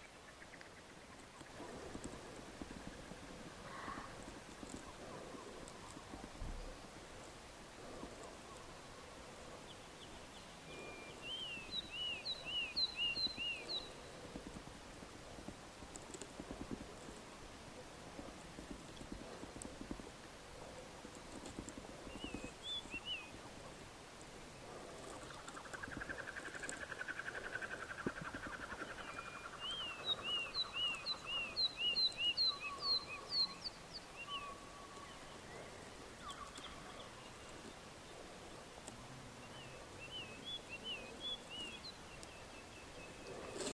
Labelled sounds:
Forest Rock Thrush (Monticola sharpei)
- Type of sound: song